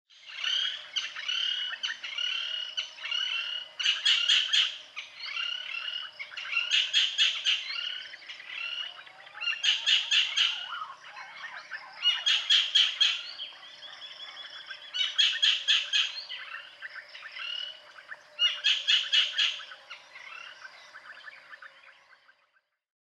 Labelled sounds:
Collared Kingfisher (Todiramphus chloris)
- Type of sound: call
- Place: Kuala Selangor, Selangor., Malaysia
- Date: 2014-06-07 18:00